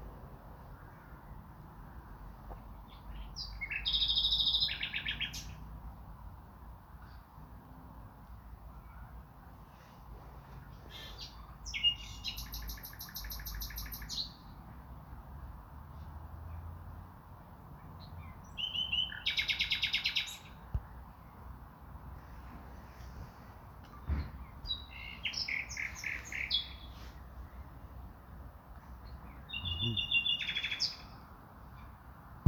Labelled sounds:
Common Nightingale (Luscinia megarhynchos)
- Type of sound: song